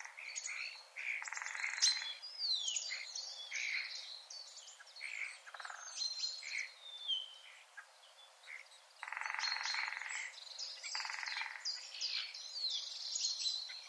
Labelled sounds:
Lesser Spotted Woodpecker (Dryobates minor)
- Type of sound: drumming